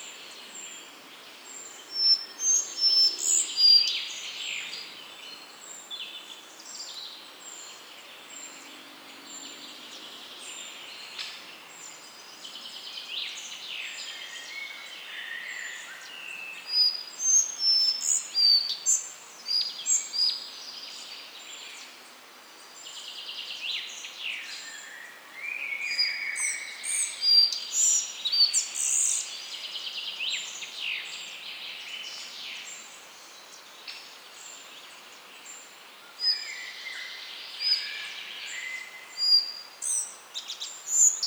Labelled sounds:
Collared Flycatcher (Ficedula albicollis)
- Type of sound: song